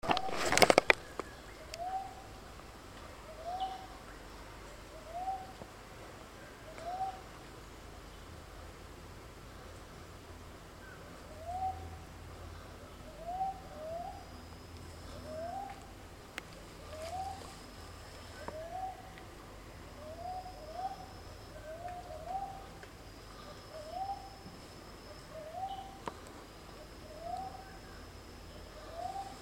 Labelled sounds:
Brown Cuckoo-Dove (Macropygia phasianella)
- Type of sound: call
- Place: Cassowary House, Kuranda, Queensland, Australia
- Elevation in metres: 360
- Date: 2013-06-23 08:30
- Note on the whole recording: Two presumed males came in to my whistled imitation and then set each other off calling